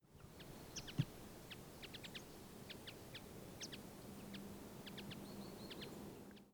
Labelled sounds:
Common Linnet (Linaria cannabina)
- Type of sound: flight call
- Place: Gmina Wyry (near Wyry), Powiat mikołowski, Śląskie, Poland
- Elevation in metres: 260
- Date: 2020-09-24 07:22
- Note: Mixed forest, bird flying over, MKE 600, ZOOM H5